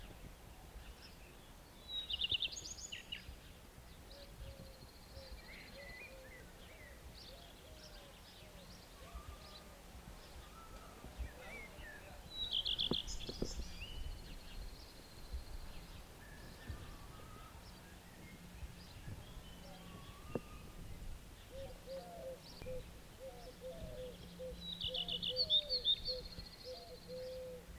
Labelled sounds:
Common Redstart (Phoenicurus phoenicurus)
- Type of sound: song
- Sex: male
- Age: adult
- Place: Arrondissement de Bourges (near Sainte-Gemme-en-Sancerrois), Cher, Centre-Val de Loire, France
- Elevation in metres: 280
- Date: 2022-06-06 14:45